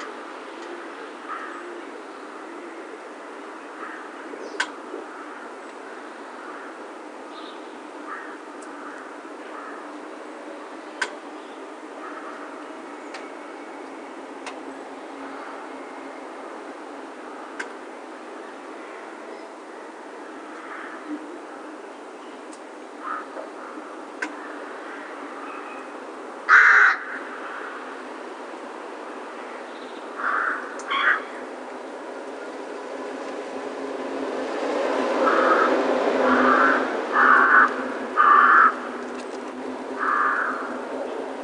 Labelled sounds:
Rook (Corvus frugilegus)
- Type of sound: call